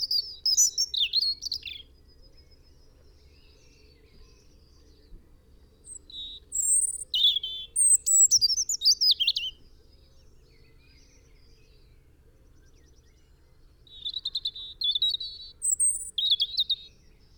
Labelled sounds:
European Robin (Erithacus rubecula)
- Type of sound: song
- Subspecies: melophilus
- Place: Ryedale District (near West Lutton), North Yorkshire, England, United Kingdom
- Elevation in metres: 100
- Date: 2018-03-25 06:53